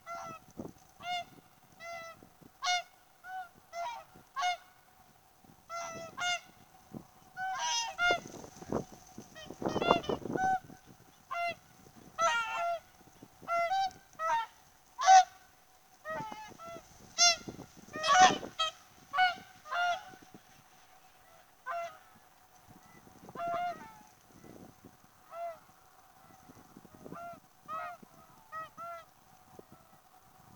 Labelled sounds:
Whooper Swan (Cygnus cygnus)